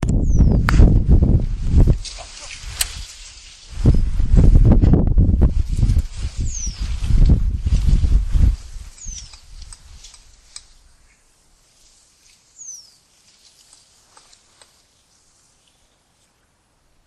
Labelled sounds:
White-crowned Penduline Tit (Remiz coronatus)
- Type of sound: call
- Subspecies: stoliczkae
- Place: Ulanbaataar UB Ponds, Mongolia
- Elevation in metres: 1300
- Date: 2013-05-09 05:30